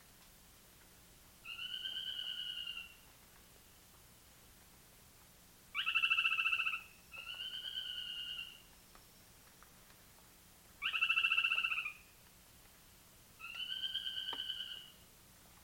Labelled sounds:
Narino Tapaculo (Scytalopus vicinior)
- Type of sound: song